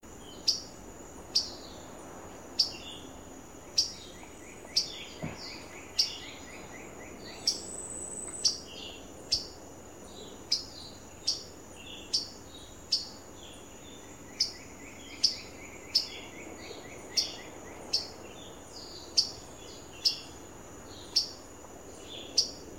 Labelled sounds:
Northern Waterthrush (Parkesia noveboracensis)
- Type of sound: call
- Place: Bahía Drake, Provincia de Puntarenas, Costa Rica
- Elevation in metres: 20
- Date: 2020-01-20 16:30